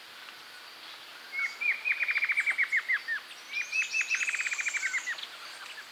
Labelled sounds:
Rufous-margined Antwren (Herpsilochmus rufimarginatus)
- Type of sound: song
- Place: Bopiranga, Itanhaém, São Paulo, Brazil
- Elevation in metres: 10
- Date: 1994-08-27 10:16
- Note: DCB 051-2d